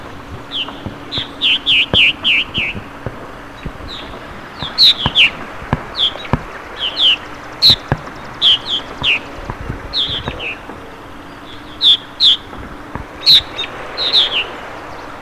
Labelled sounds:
Purple Martin (Progne subis)
- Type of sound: call
- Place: Michigan, Sherwood, United States
- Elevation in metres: 265
- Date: 2007-07-09